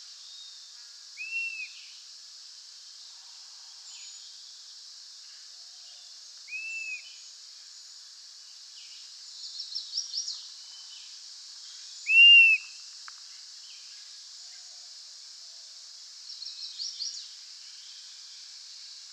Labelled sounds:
Dusky-capped Flycatcher (Myiarchus tuberculifer)
- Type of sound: call